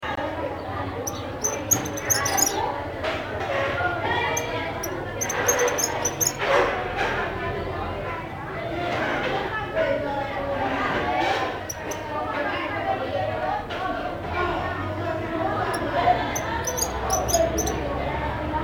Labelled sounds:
Cattle Tyrant (Machetornis rixosa)
- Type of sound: song
- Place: Avenida Braúlio Cavalcante- Pão de Açúcar-Alagoa-Brasil, Brazil
- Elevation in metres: 300
- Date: 2012-06-14 08:59
- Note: cantava em pleno centro na praça principal da cidade em um pé de figo